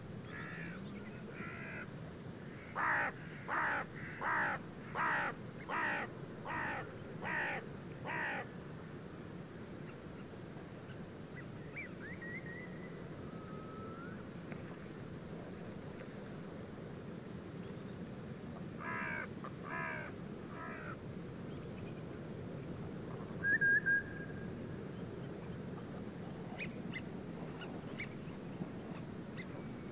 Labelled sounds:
Redwing (Turdus iliacus)
- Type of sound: nocturnal flight call